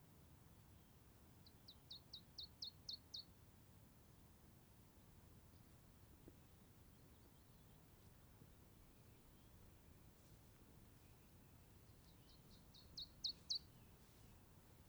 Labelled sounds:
Iberian Chiffchaff (Phylloscopus ibericus)
- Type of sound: song